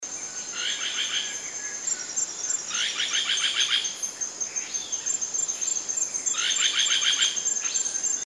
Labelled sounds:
Para Foliage-gleaner (Automolus paraensis)
- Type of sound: ? call
- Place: Belterra, PA- Bacia, Brazil
- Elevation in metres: 261
- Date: 2010-10-30 6:25